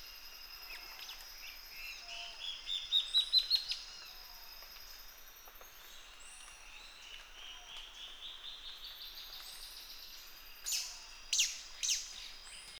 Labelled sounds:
Dusky-throated Antshrike (Thamnomanes ardesiacus)